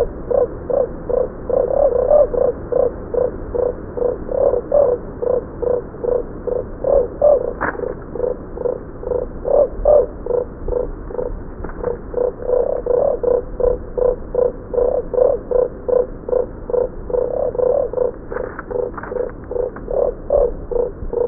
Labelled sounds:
Tanimbar Boobook (Ninox forbesi)
- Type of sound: song